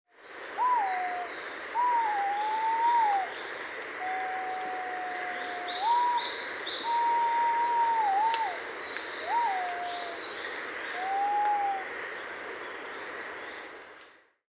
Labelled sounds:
White-bellied Green Pigeon (Treron sieboldii)
- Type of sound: song
- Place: Mi-ike, Miyazaki Prefecture, Japan
- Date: 2015-05-24 6:30